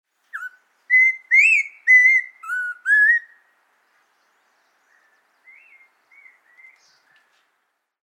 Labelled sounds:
Spotted Laughingthrush (Ianthocincla ocellata)
- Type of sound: song
- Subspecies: ocellata
- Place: Lower Yadong, Rikaze Shi, Xizang Zizhiqu, China
- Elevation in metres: 3200
- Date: 2020-10-13 10:00